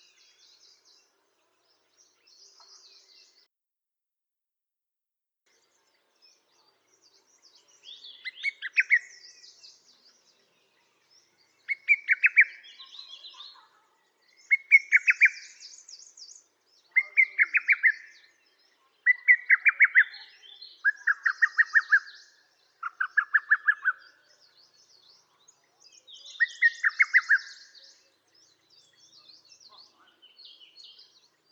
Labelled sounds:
Lesser Cuckoo (Cuculus poliocephalus)
- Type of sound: song